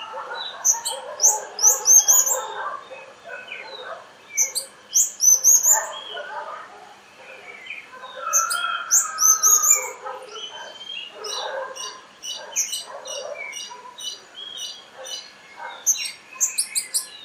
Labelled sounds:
Crowned Slaty Flycatcher (Griseotyrannus aurantioatrocristatus)
- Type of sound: song